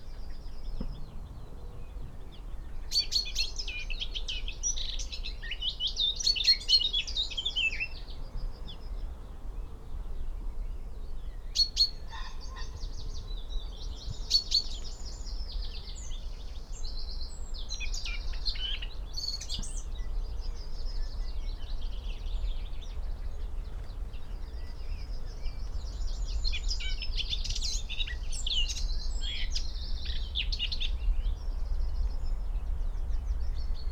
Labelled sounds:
Eurasian Blackcap (Sylvia atricapilla)
- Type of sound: song